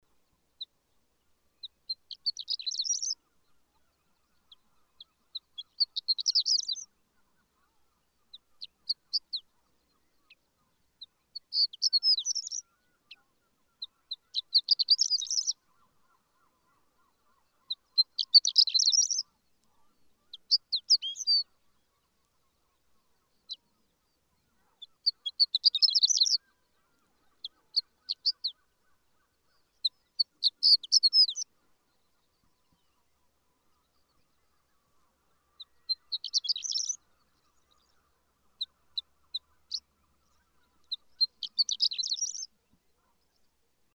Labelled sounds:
Horned Lark (Eremophila alpestris)
- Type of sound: song
- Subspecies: brandti
- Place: Telmen Nuur, Mongolia
- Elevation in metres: 2170
- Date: 2013-05-25 21:05